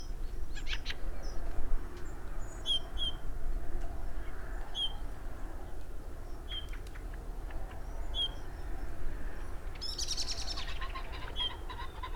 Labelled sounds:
Eurasian Bullfinch (Pyrrhula pyrrhula)
- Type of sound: call
- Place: Ryedale District (near Helperthorpe), North Yorkshire, England, United Kingdom
- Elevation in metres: 80
- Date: 2012-10-28 08:22
- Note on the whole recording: Bullfinch call ... not filtered ... parabolic ... bullfinch call then 01:00 approx fieldfare call and a flock take off